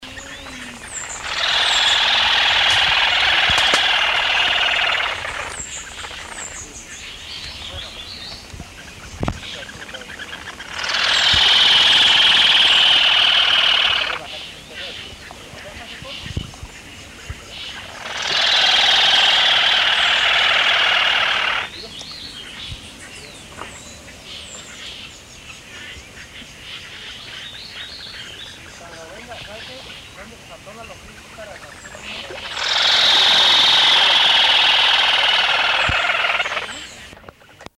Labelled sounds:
White-throated Crake (Laterallus albigularis)
- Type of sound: song
- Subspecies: albigularis
- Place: Laguna de Pedro Palo, Tena, Cundinamarca, Colombia
- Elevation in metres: 2150
- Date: 2000-04-15 09:00